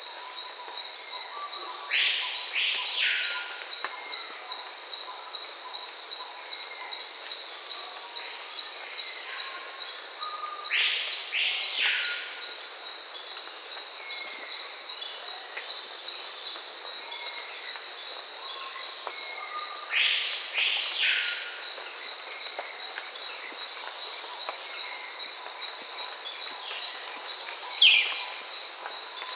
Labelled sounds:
Pectoral Sparrow (Arremon taciturnus)
- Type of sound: song
- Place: Serranía Sadiri, Madidi NP, La Paz, Bolivia
- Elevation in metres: 900
- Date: 2017-11-07 07:00